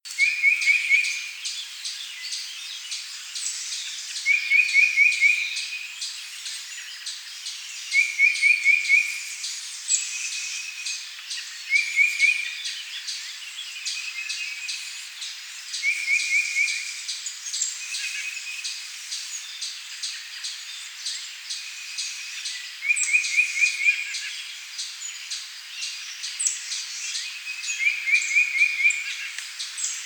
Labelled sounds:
Tufted Titmouse (Baeolophus bicolor)
- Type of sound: song
- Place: Hendrix Habitat - Fairview, Williamson County, Tennessee, United States
- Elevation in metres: 260
- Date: 2019-04-30 07:00